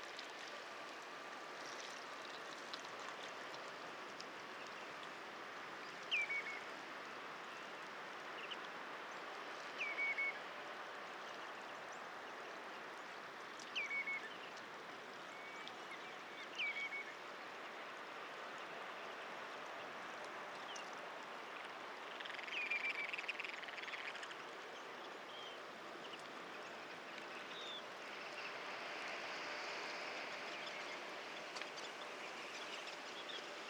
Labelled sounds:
Common Redshank (Tringa totanus)
- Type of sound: flight call